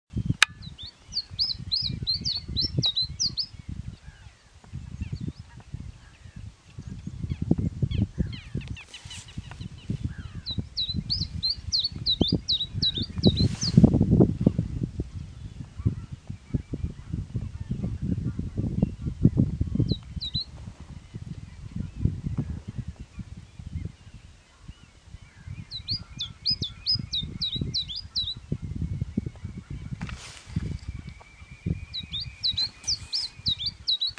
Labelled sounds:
Common Chiffchaff (Phylloscopus collybita)
- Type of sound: song
- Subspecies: tristis
- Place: Malören, Norrbotten, Sweden
- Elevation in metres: 0
- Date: 2016-05-22 07:30
- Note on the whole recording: Putative vagrant tristis. Possibly subsong